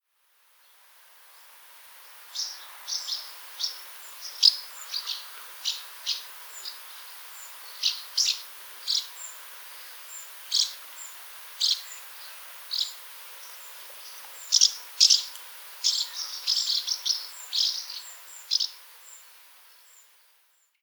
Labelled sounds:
Common House Martin (Delichon urbicum)
- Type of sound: call, song
- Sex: female, male
- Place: Saint-Germain-les-Vergnes, Corrèze, Nouvelle-Aquitaine, France
- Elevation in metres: 380
- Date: 2019-08-02 14:00